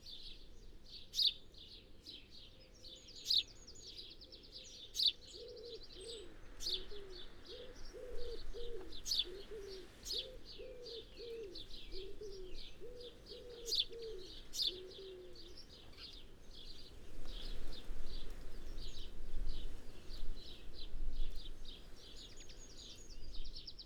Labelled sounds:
House Sparrow (Passer domesticus)
- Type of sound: song